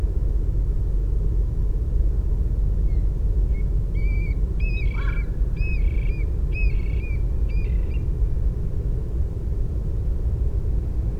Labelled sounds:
Eurasian Stone-curlew (Burhinus oedicnemus)
- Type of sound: nocturnal flight call
- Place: Devesa de L'Albufera, Valencia, Spain
- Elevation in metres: 0
- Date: 2022-03-30 01:30